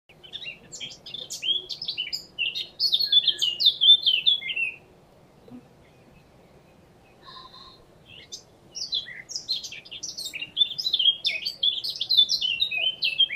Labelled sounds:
Eurasian Blackcap (Sylvia atricapilla)
- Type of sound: song
- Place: Brandenburg (near Heidesee), Brandenburg, Germany
- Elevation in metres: 40
- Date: 2017-05-31 04:46